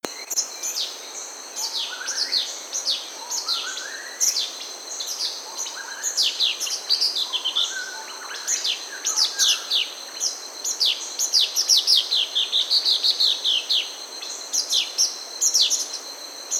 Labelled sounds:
Scaly-crowned Babbler (Malacopteron cinereum)
- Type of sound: alarm call
- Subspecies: cinereum
- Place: Sarawak; Sri Aman Division, Batang Ai National Park, Lubang Baya field station, Malaysia
- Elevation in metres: 150
- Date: 2017-10-07 12:15
- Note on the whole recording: alarm calls from family group (one individual caught in net) in tall secondary forest Field Number: SWK2017 JRS 158